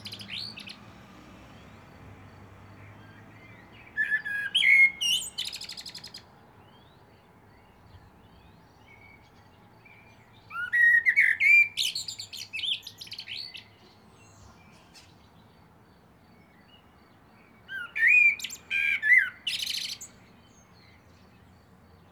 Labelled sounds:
Common Blackbird (Turdus merula)
- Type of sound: song